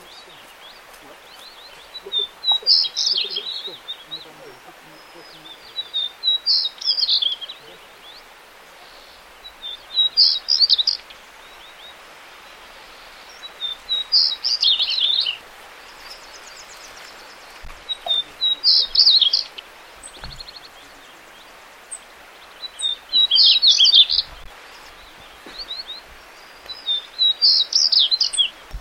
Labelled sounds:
White-bellied Redstart (Luscinia phaenicuroides)
- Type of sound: song
- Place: Longcanggou, Yingjing, Sichuan, China
- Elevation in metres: 1800
- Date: 2015-06-10 10:00